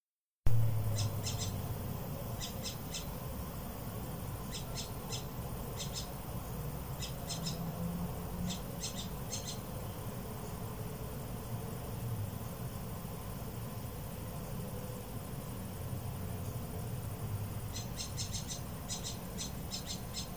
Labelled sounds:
Little Owl (Athene noctua)
- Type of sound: alarm call
- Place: Valdagno, Provincia di Vicenza, Veneto, Italy
- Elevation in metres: 260
- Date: 2020-07-29 22:30